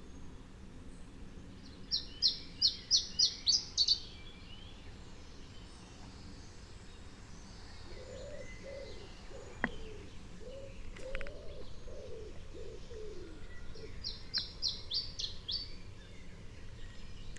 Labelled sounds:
Iberian Chiffchaff (Phylloscopus ibericus)
- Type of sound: song